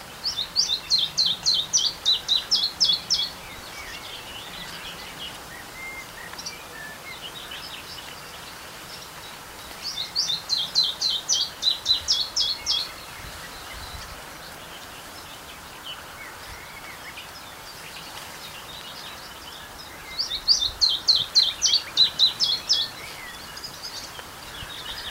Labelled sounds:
Common Chiffchaff (Phylloscopus collybita)